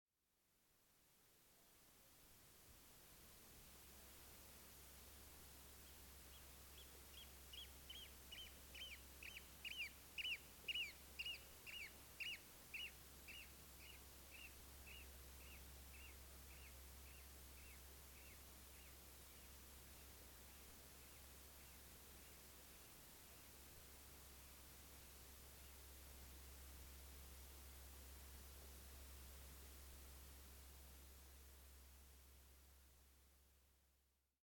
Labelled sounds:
Eurasian Oystercatcher (Haematopus ostralegus)
- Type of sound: nocturnal flight call
- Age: adult
- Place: Rùm, Highland Council, Scotland, United Kingdom
- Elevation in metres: 10
- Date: 2023-05-12 03:08